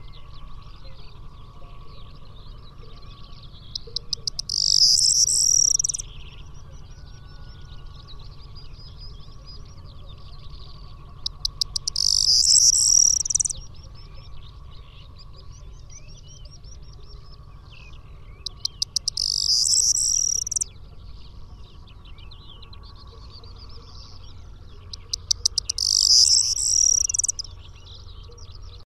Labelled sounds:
Corn Bunting (Emberiza calandra)
- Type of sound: song